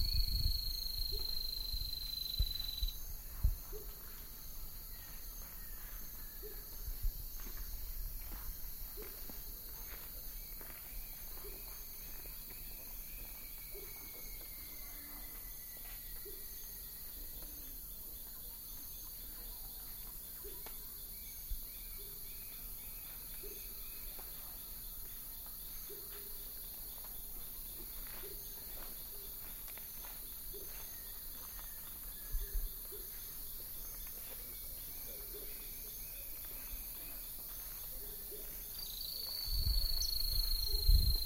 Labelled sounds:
White-chested Puffbird (Malacoptila fusca)
- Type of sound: song